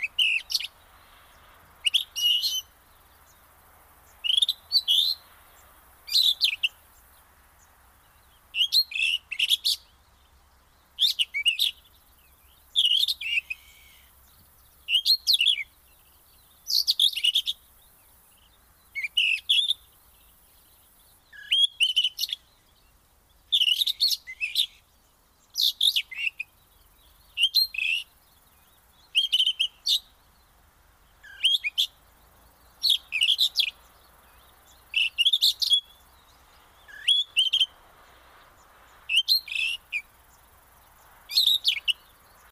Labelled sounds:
Rufous-tailed Scrub Robin (Cercotrichas galactotes)
- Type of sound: song